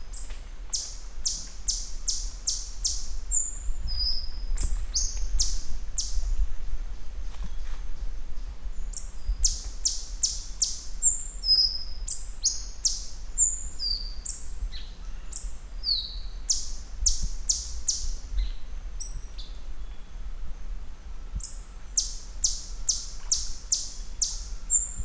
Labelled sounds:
Scaly-breasted Hummingbird (Phaeochroa cuvierii)
- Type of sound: song